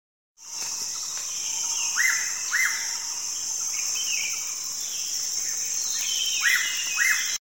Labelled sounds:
Hooded Pitta (Pitta sordida)
- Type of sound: call
- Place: Pawalgarh Conservation Reserve, Nainital, Uttarakhand, India
- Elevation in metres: 460
- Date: 2016-06-25 07:32
- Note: Recording sound was low so volume increased via software digitally and slightly cropped